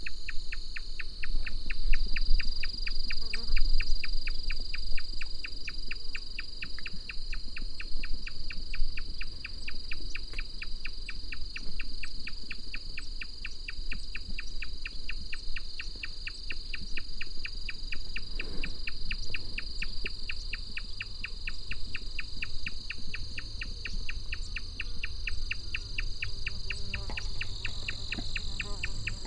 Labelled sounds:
Marsh Tapaculo (Scytalopus iraiensis)
- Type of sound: song
- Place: RPPN Aves Gerais, Morro do Pilar, Minas Gerais, Brazil
- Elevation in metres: 1300
- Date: 2018-07-02 16:30